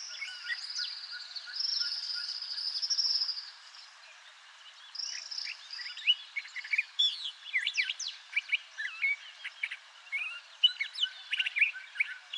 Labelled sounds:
Curve-billed Thrasher (Toxostoma curvirostre)
- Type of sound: song